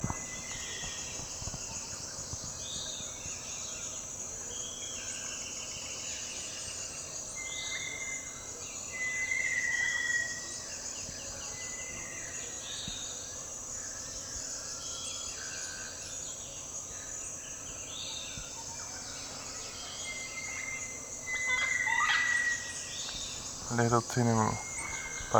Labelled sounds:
Little Tinamou (Crypturellus soui)
- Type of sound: song
- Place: Pipeline Road, Panama
- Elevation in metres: 70
- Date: 2013-04-05 07:00